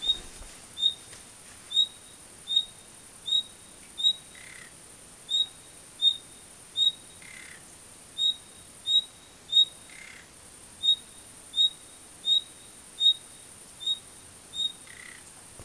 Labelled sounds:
Common Nightingale (Luscinia megarhynchos)
- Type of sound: call
- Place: Sabóia, Odemira, Beja, Portugal
- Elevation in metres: 60
- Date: 2020-06-01 21:20
- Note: Será um chamado de Rouxinol - Luscinia megarhynchos?